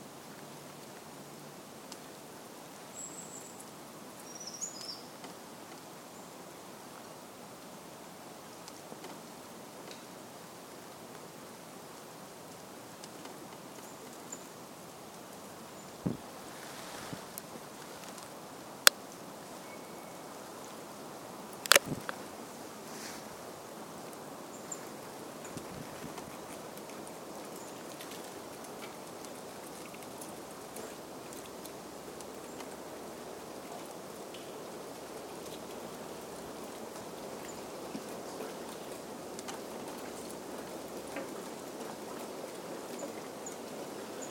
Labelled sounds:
Brown Creeper (Certhia americana)
- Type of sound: call